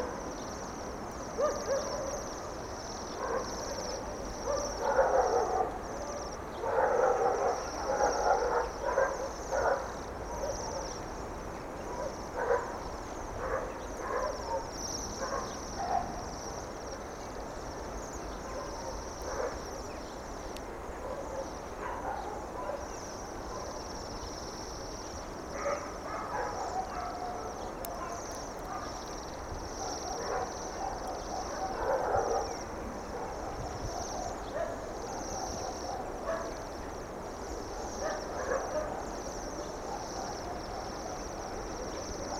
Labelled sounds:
Bohemian Waxwing (Bombycilla garrulus)